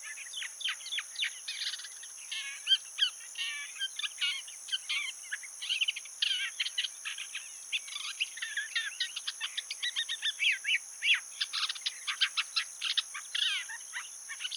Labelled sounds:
Thick-billed Warbler (Arundinax aedon)
- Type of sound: song